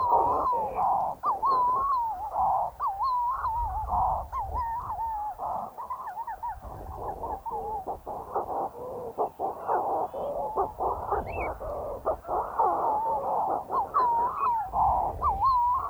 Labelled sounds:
Manx Shearwater (Puffinus puffinus)
- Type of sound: Nest burrow calls